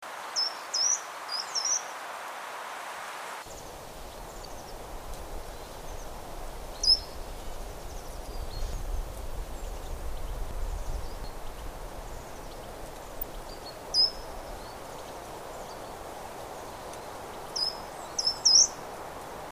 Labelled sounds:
Short-toed Treecreeper (Certhia brachydactyla)
- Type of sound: call, song
- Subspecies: harterti
- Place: Kazdağ National Park, Turkey
- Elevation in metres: 150
- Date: 2008-06-20 09:00